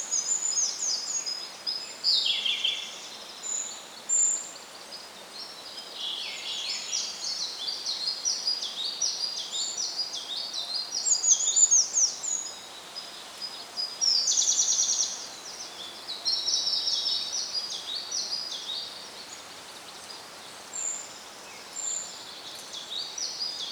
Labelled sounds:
Common Chiffchaff (Phylloscopus collybita)
- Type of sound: song